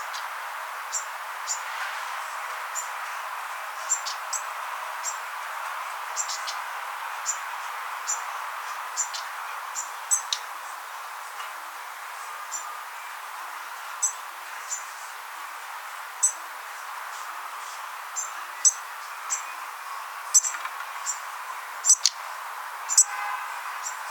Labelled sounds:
Black Redstart (Phoenicurus ochruros)
- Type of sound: call